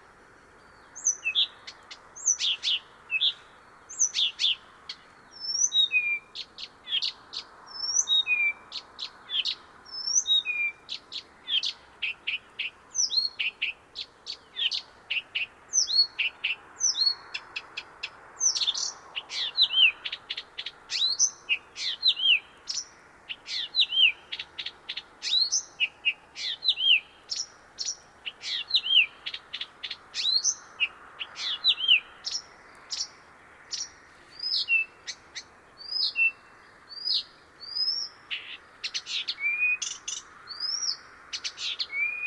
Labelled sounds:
Blyth's Reed Warbler (Acrocephalus dumetorum)